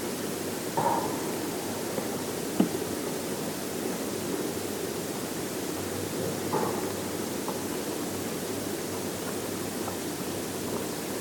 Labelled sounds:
Tawny Owl (Strix aluco)
- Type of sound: song